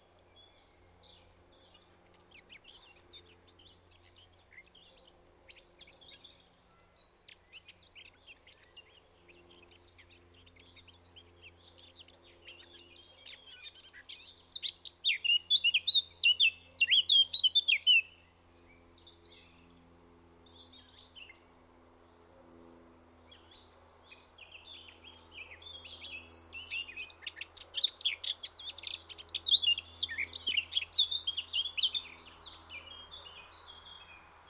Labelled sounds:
Eurasian Blackcap (Sylvia atricapilla)
- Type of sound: song